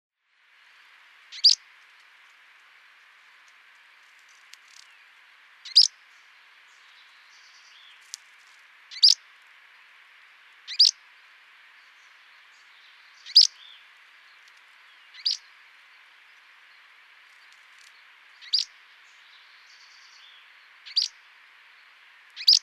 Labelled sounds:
Tufted Tit-Tyrant (Anairetes parulus)
- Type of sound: song
- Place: El Yeso road (lower part), Región Metropolitana, Chile
- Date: 2018-11-30 06:30